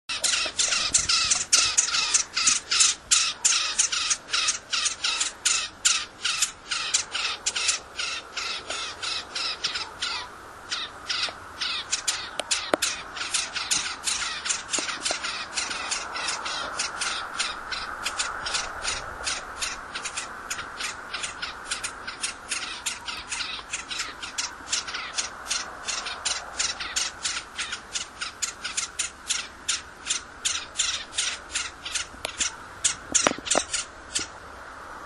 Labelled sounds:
Rufous Wren (Cinnycerthia unirufa)
- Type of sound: alarm call, call
- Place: Choconta, Cundinamarca, Colombia
- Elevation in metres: 2602
- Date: 2014-05-31 16:00